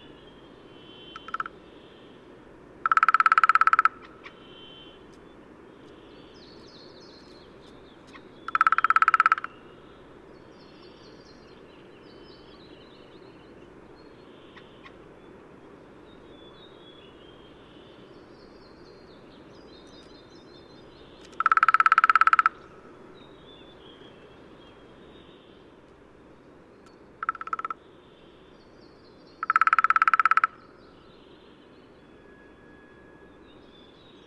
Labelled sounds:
Lesser Spotted Woodpecker (Dryobates minor)
- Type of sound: drumming